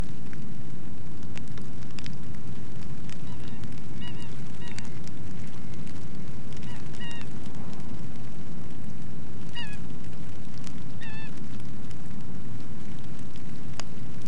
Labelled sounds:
Eurasian Coot (Fulica atra)
- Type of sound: nocturnal flight call
- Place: Tacumshane, Wexford, County Wexford, Ireland
- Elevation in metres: 0
- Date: 2022-02-17 01:30